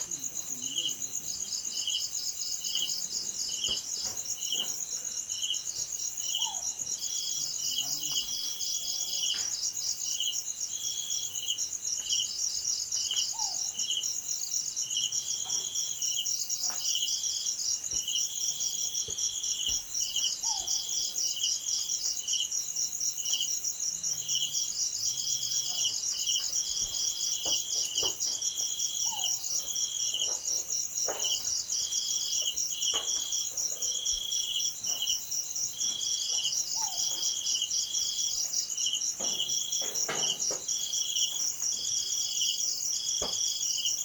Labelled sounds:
Collared Scops Owl (Otus lettia)
- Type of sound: song